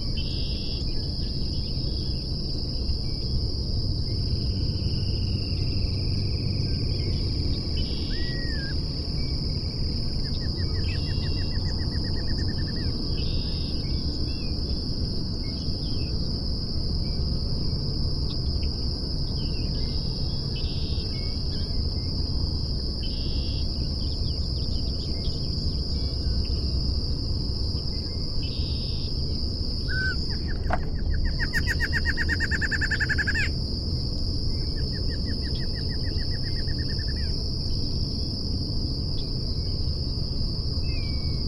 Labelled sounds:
Barred Antshrike (Thamnophilus doliatus)